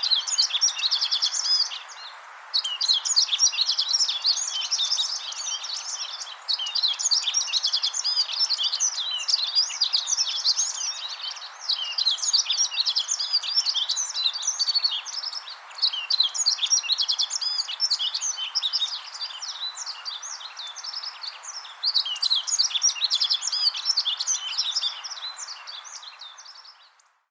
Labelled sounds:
Yellow-throated Bunting (Emberiza elegans)
- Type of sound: song